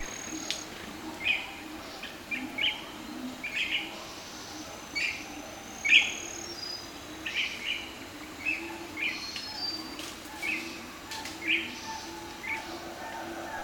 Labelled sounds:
Blue-throated Bee-eater (Merops viridis)
- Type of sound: flight call
- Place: Fraser's Hill, Pahang, Malaysia
- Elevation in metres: 1200
- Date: 2012-10-24 10:00
- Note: Small flock flying above forest